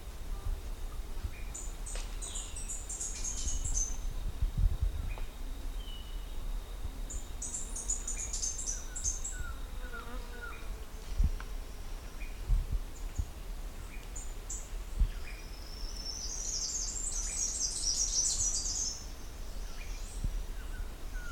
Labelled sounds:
Collared Trogon (Trogon collaris)